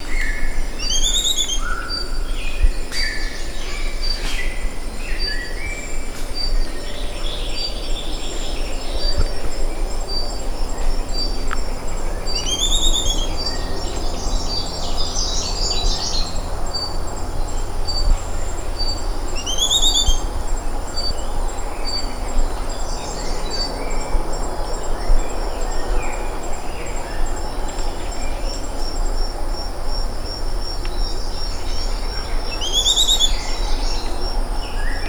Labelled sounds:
Schlegel's Asity (Philepitta schlegeli)
- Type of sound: call
- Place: Ampijoroa Station, Ankarafonsika NP, Mahajanga Prov., Madagascar
- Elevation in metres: 70
- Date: 2020-12-20 16:18